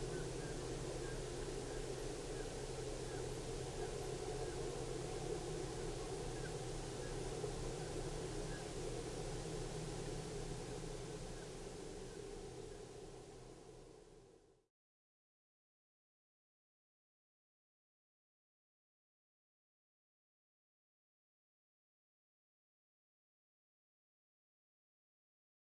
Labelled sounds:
Common Scoter (Melanitta nigra)
- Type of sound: nocturnal flight call